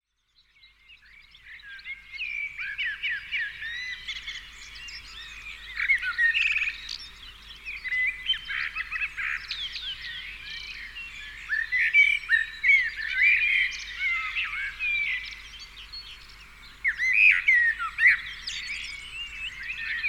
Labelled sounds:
Common Blackbird (Turdus merula)
- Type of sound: song
- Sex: male
- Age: adult
- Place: Arrondissement d'Orléans (near Chécy), Loiret, Centre-Val de Loire, France
- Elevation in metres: 110
- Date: 2022-03-03 17:00